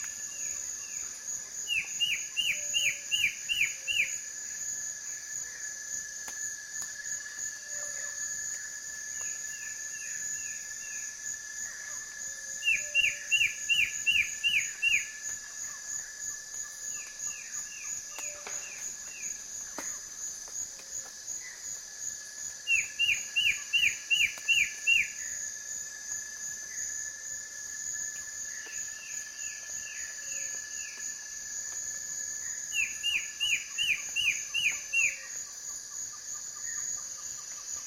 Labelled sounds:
Black-headed Antbird (Percnostola rufifrons)
- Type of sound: song
- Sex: male
- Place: Saul, St Laurent Du Maroni, French Guiana
- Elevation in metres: 210
- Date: 2012-09-12 06:43
- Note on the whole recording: Distance to mic. 5m. Natural song of male countersinging with distant male at c.70m